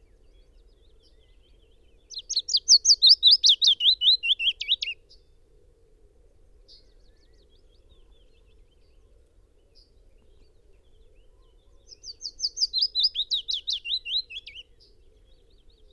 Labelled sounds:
Willow Warbler (Phylloscopus trochilus)
- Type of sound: song